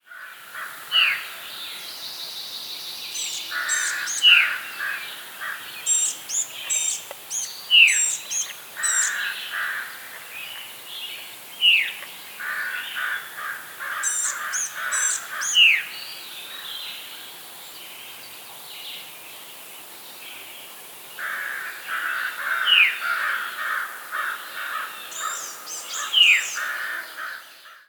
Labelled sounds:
Veery (Catharus fuscescens)
- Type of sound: call
- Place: Murphy-Hanrehan Park Reserve, Dakota, Minnesota, United States
- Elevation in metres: 280
- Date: 2011-05-28 10:15